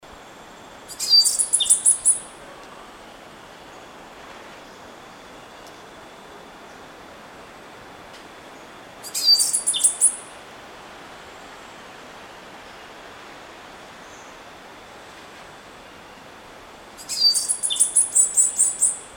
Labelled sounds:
Slate-colored Seedeater (Sporophila schistacea)
- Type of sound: song
- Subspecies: schistacea
- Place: Altos del Torreón, Altos de Cerro Azul, Panama
- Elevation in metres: 800
- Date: 2014-02-02 15:30
- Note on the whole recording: Impossibel to know if background chittering is this species or Yellow-faced Grassquit (both present)